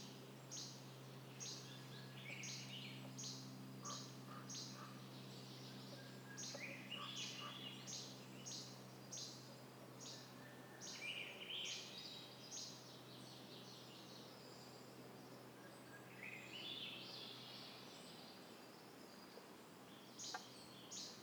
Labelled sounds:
Least Flycatcher (Empidonax minimus)
- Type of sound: song